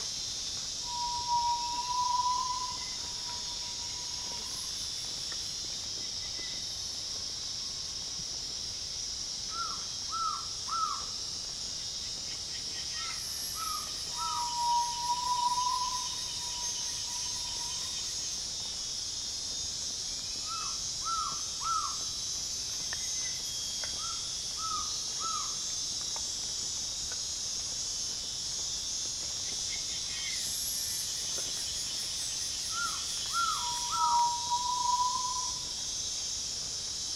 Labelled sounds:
Red-legged Tinamou (Crypturellus erythropus)
- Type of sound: song
- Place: Porto Grande, Porto Grande, Amapá, Brazil
- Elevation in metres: 90
- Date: 2016-03-16 07:30